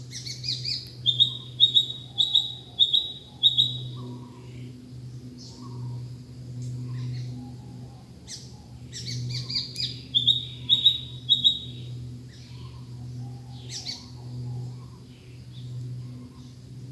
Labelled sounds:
White-throated Honeyeater (Melithreptus albogularis)
- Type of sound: song
- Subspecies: albogularis
- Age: adult
- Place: Holmes, Darwin Municipality, Northern Territory, Australia
- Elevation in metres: 10
- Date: 2021-07-12 17:55